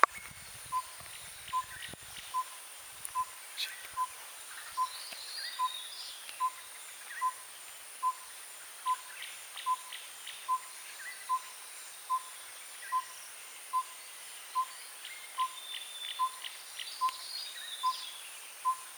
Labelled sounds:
Red-rumped Tinkerbird (Pogoniulus atroflavus)
- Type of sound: song
- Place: Twifo, Central, Ghana
- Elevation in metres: 150
- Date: 2018-04-30 08:30